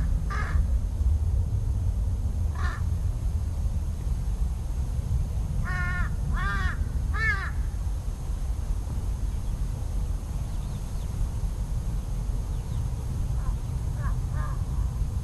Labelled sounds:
Large-billed Crow (Corvus macrorhynchos)
- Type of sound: call